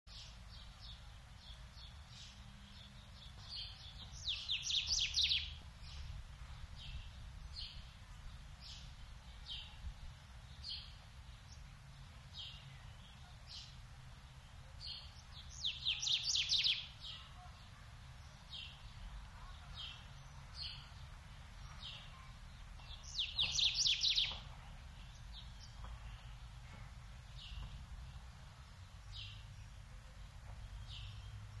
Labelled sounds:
House Bunting (Emberiza sahari)
- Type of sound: song
- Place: oualidia, el jadida, marruecos, Morocco
- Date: 2017-06-21